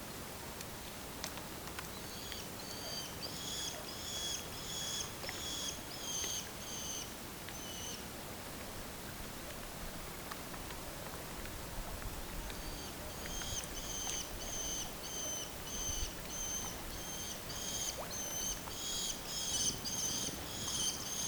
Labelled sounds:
Red-footed Falcon (Falco vespertinus)
- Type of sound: begging call